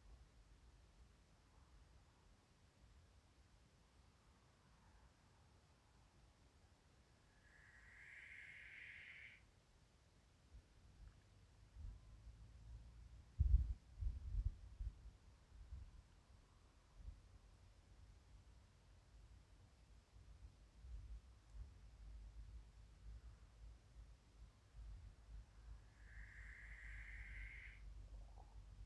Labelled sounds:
Western Barn Owl (Tyto alba)
- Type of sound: call